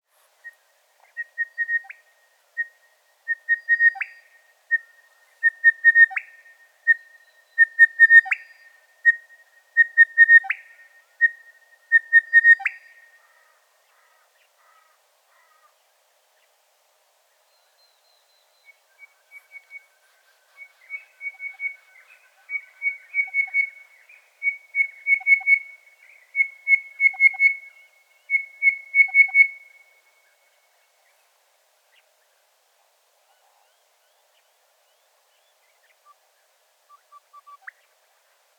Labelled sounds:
Crested Bellbird (Oreoica gutturalis)
- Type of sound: song
- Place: Paroo Darling National Park, New South Wales, Australia
- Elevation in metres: 120
- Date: 2020-08-27 08:00